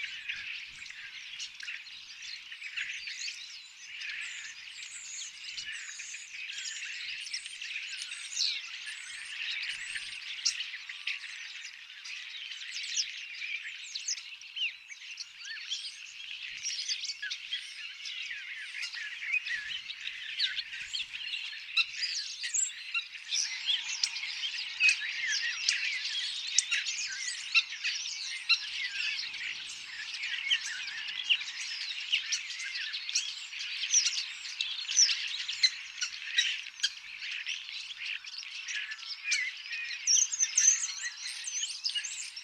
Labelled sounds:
Common Starling (Sturnus vulgaris)